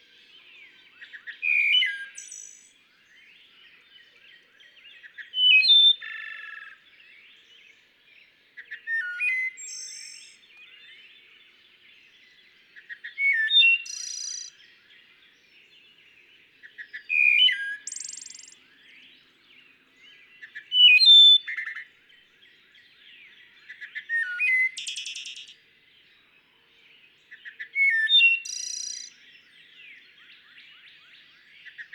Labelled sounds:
Wood Thrush (Hylocichla mustelina)
- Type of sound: dawn song